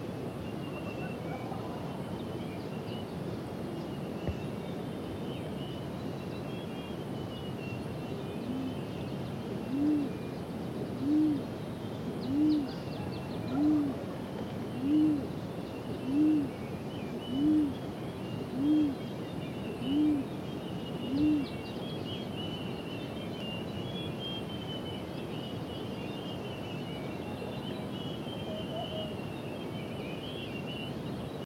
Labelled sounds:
Band-tailed Pigeon (Patagioenas fasciata)
- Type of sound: song